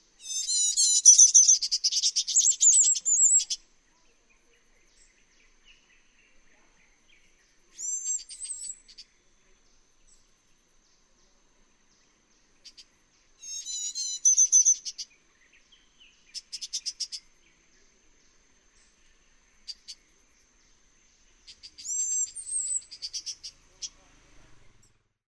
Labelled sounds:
Yellow-eyed Black Flycatcher (Melaenornis ardesiacus)
- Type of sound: song